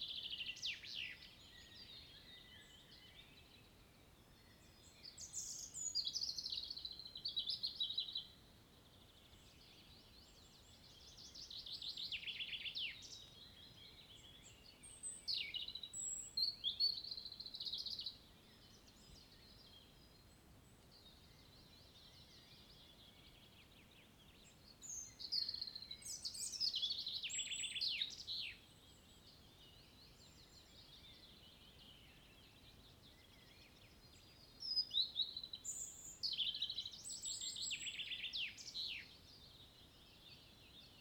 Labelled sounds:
European Robin (Erithacus rubecula)
- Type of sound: song